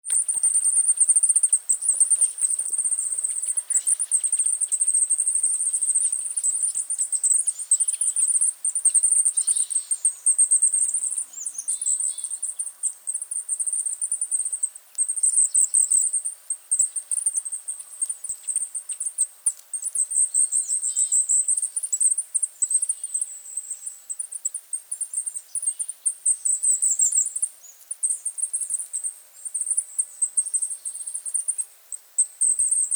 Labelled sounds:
Goldcrest (Regulus regulus)
- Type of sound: call
- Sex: female, male
- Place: Rotlia Stange, County of Hedmark, Norway
- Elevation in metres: 150
- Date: 2019-10-01 13:44
- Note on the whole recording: Group of 5 feeding